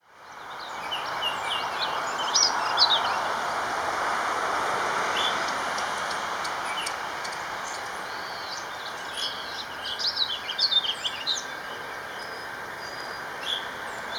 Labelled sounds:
Warbling Vireo (Vireo gilvus)
- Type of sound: call, song
- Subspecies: gilvus
- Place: Knight Lake, Green Lane Park, Montgomery County, Pennsylvania, United States
- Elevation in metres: 70
- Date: 2018-05-03 08:21
- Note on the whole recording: Squabbling group of three